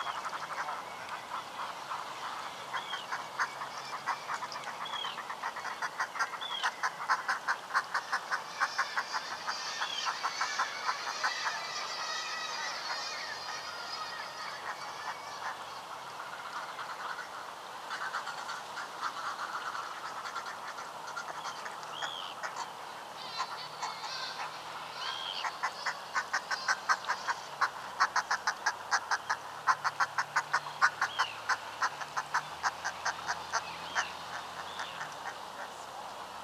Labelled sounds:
Northern Fulmar (Fulmarus glacialis)
- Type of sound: call